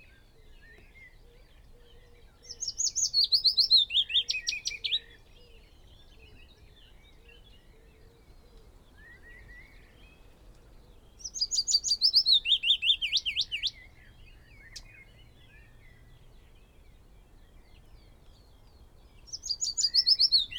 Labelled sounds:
Willow Warbler (Phylloscopus trochilus)
- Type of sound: song